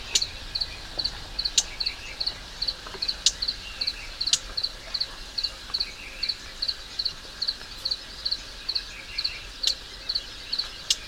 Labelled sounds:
Lesser Whitethroat (Curruca curruca)
- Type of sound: call
- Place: HaArava Region (near Eilat), Be'er Sheva, South District, Israel
- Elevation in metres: 10
- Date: 2019-03-29 05:30